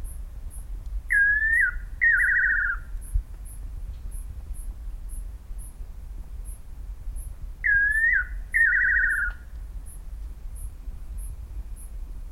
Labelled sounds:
Black-shouldered Nightjar (Caprimulgus nigriscapularis)
- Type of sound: song